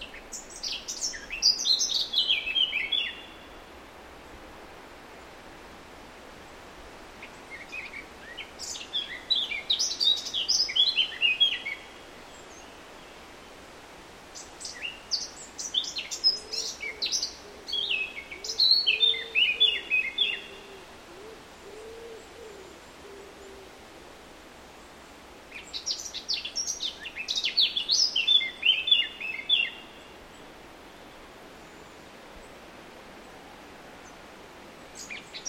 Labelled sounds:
Eurasian Blackcap (Sylvia atricapilla)
- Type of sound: song